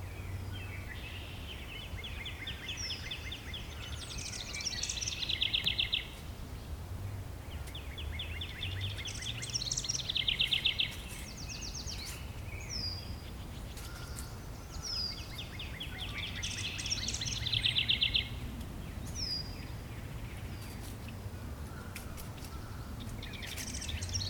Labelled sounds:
House Wren (Troglodytes aedon)
- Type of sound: song